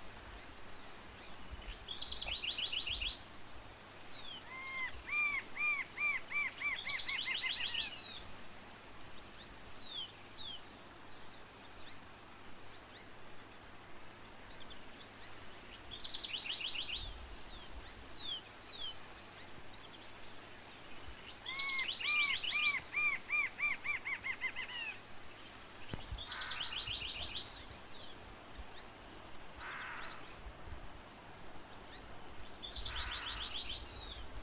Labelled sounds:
Rufous-capped Antshrike (Thamnophilus ruficapillus)
- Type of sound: song